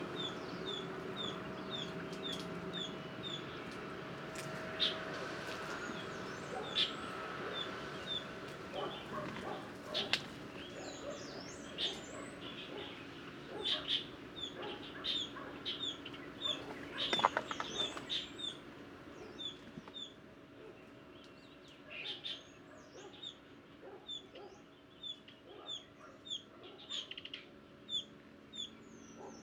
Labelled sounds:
Narcissus Flycatcher (Ficedula narcissina)
- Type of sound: call
- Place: Dongyin Jie-shou Memorial Hall, Taiwan
- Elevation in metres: 70
- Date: 2021-04-16 11:00